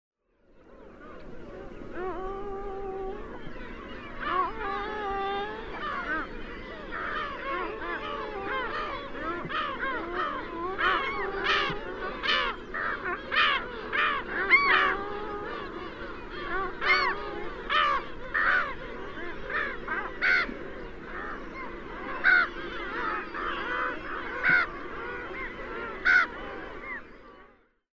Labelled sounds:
Pallas's Gull (Ichthyaetus ichthyaetus)
- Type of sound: call
- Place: Maishukur, Kazakhstan
- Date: 2023-05-28 07:00